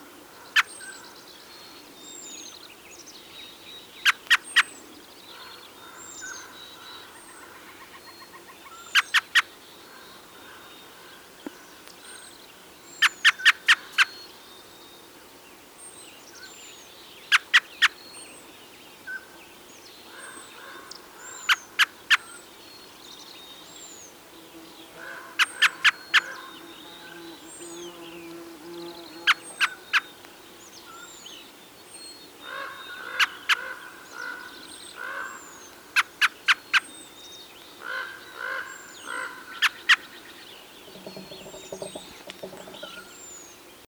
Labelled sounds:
American Robin (Turdus migratorius)
- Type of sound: call